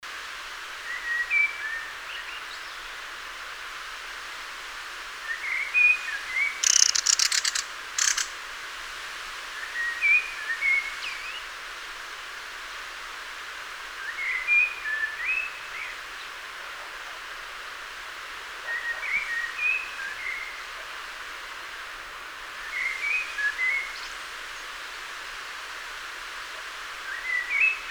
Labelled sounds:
Common Blackbird (Turdus merula)
- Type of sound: song
- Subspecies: merula
- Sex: male
- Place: Roztoki, Tarnawa Niżna, Poland
- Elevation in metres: 850
- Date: 2011-03-31 09:00
- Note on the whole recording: characteristic monotonous/stereotypic type of voice in the range of Ring Ouzel Turdus torquatus/ Polish mountains